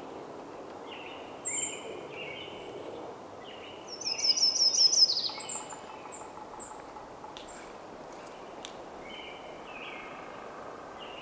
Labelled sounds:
Myrtle Warbler (Setophaga coronata)
- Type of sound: song